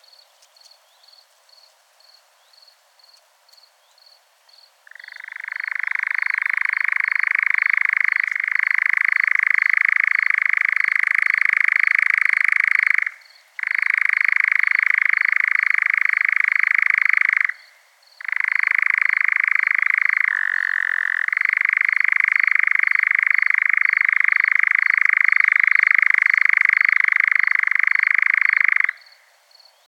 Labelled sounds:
European Nightjar (Caprimulgus europaeus)
- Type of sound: song